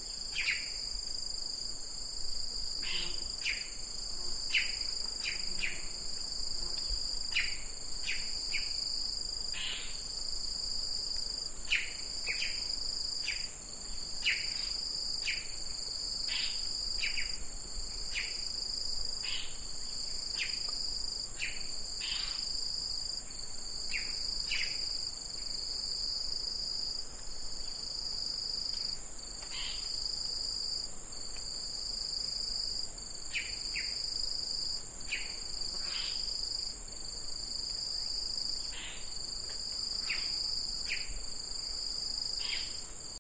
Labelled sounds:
White-lined Antbird (Myrmoborus lophotes)
- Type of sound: call